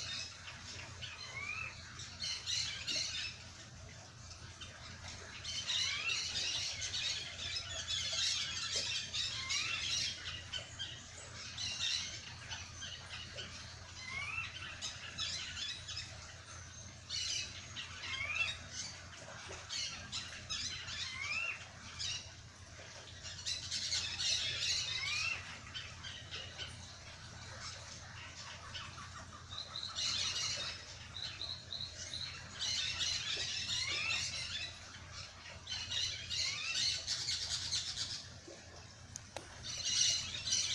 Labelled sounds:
Orange-chinned Parakeet (Brotogeris jugularis)
- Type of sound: song